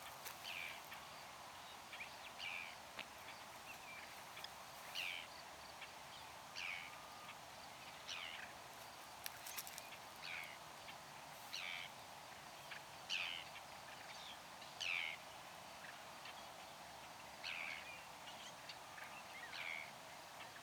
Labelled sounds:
Forster's Tern (Sterna forsteri)
- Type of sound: flight call
- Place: Timnath, Larimer County, Colorado, United States
- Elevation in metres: 1500
- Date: 2017-09-04 08:00